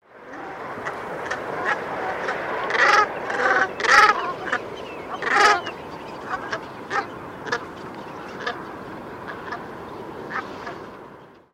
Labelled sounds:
Brant Goose (Branta bernicla)
- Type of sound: call, flight call
- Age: adult, juvenile
- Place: Dublin, Dublin City, County Dublin, Ireland
- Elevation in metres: 10
- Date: 2021-12-31 11:00
- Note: Calls from small family party